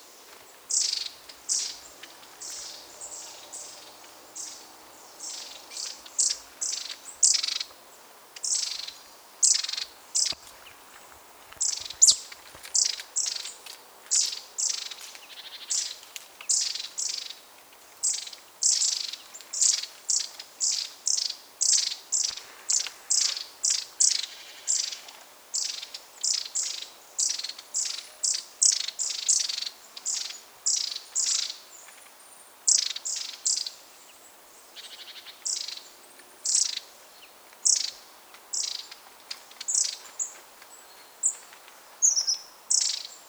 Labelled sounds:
Long-tailed Tit (Aegithalos caudatus)
- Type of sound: call